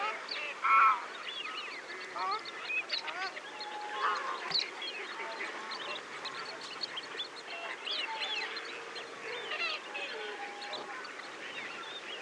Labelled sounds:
Red-necked Stint (Calidris ruficollis)
- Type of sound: flight call
- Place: Zavkhan, Uvs, Mongolia
- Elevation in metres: 1100
- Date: 2022-09-05 18:30